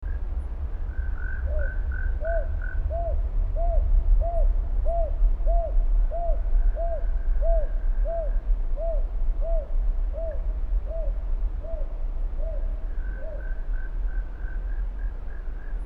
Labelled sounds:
Rufous-banded Owl (Strix albitarsis)
- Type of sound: alarm call
- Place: Puerta de Rayo, Subachoque, Cundinamarca, Colombia
- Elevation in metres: 3100
- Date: 2019-03-10 22:10
- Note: Montane Forest